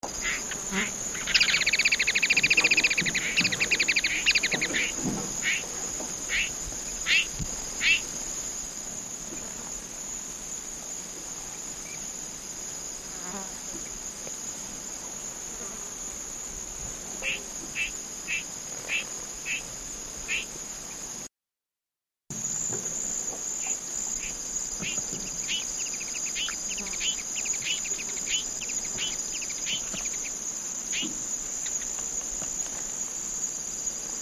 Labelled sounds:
Sharp-tailed Grass Tyrant (Culicivora caudacuta)
- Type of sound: call
- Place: El Bagual Ecological Reserve, Formosa, Argentina
- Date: 1997-06-23